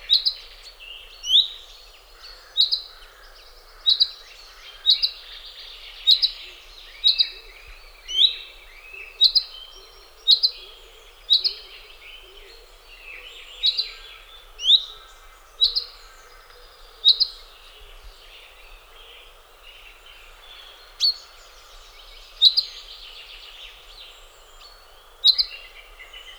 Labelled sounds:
Common Chaffinch (Fringilla coelebs)
- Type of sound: call